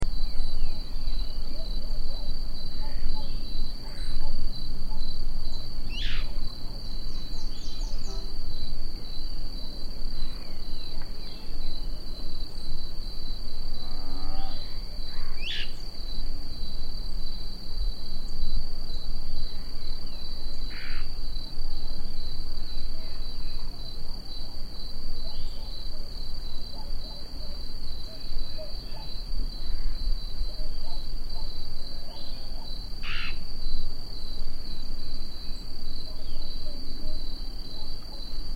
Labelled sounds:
Highland Elaenia (Elaenia obscura)
- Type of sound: call
- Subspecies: obscura
- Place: 11 km W of Zumba, Zamora-Chinchipe, Ecuador
- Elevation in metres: 1790
- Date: 2009-06-23 07:40